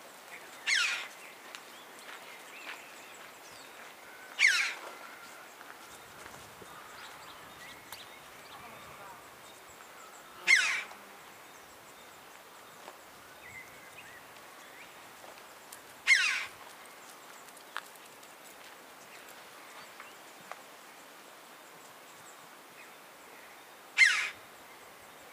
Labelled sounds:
Red-billed Chough (Pyrrhocorax pyrrhocorax)
- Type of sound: call, flight call
- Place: Hoya de Huesca/Plana de Uesca (near Agüero), Huesca, Aragón, Spain
- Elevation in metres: 650
- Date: 2020-06-08 17:30
- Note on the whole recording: High-pass 800hz Normalized -6db